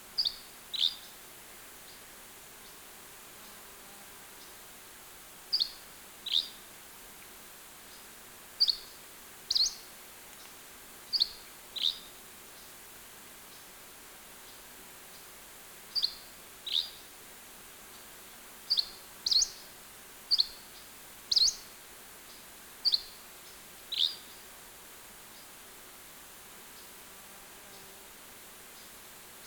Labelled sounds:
American Dusky Flycatcher (Empidonax oberholseri)
- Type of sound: song